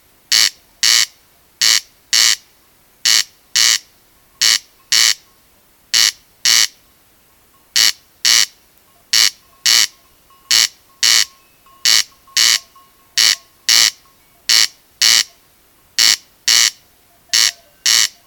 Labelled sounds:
Corn Crake (Crex crex)
- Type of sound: song